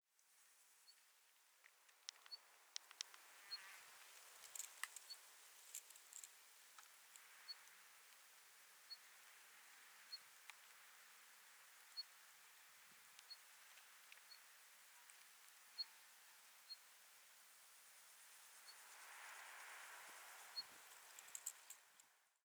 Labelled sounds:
Black Redstart (Phoenicurus ochruros)
- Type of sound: call
- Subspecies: phoenicuroides
- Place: Zaamin Ultra (near Myk), Zaamin District, Jizzakh Region, Uzbekistan
- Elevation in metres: 2700
- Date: 2021-06-17 13:41